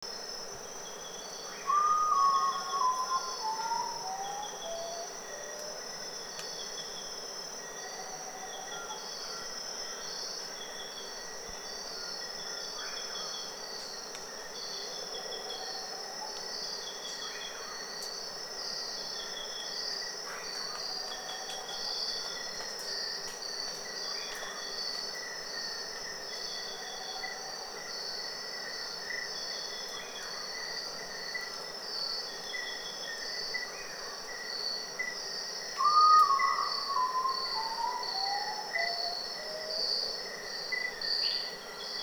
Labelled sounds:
Common Potoo (Nyctibius griseus)
- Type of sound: song
- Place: RPPN Estação Veracel, Porto Seguro-BA, Bahia, Brazil
- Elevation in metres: 80
- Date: 2018-08-11 06:00
- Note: FCF 2466